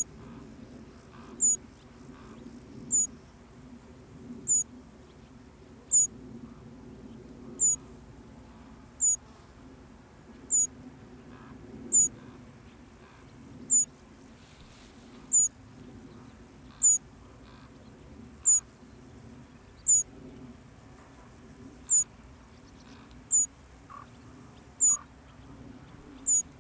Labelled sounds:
Dunnock (Prunella modularis)
- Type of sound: call